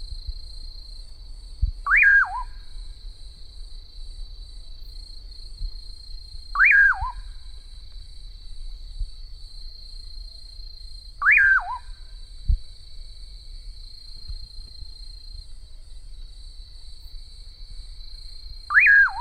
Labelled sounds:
Pauraque (Nyctidromus albicollis)
- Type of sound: song